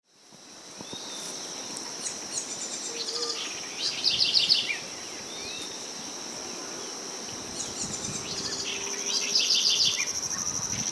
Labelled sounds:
House Wren (Troglodytes aedon)
- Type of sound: song
- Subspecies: albicans
- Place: Palanda, Zamora Chinchipe, Ecuador
- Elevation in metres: 1400
- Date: 2016-02-22 09:00